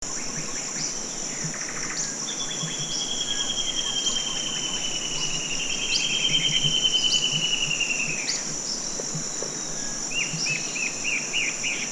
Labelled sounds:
White-browed Antbird (Myrmoborus leucophrys)
- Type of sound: call, song
- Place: Ramal Seringal Cachoeira, Xapuri, Acre, Brazil
- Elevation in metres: 260
- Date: 2013-06-22 06:30